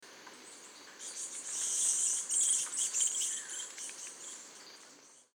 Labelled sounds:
Plum-faced Lorikeet (Oreopsittacus arfaki)
- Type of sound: call
- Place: Arfak Mountains, Vogelkop, Papua, Indonesia
- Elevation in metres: 1400
- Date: 2014-12-24 11:32
- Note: Probably Plum-faced Lorikeets!